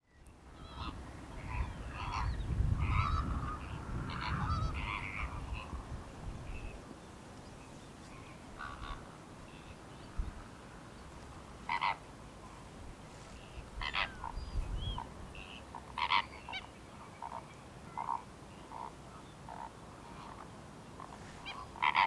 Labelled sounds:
Greater Flamingo (Phoenicopterus roseus)
- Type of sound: flight call
- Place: Salinas da Ribeira do Almargem, Tavira, Faro, Portugal
- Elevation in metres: 0
- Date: 2020-09-27 19:12